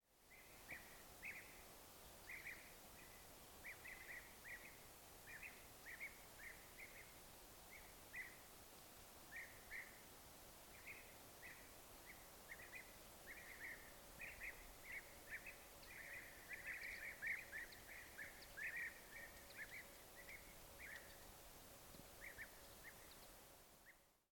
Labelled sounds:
European Bee-eater (Merops apiaster)
- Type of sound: flight call
- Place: Baix Camp (near Calafat), Tarragona, Catalonia, Spain
- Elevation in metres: 300
- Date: 2022-05-04 10:00
- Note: Migrating birds in a flock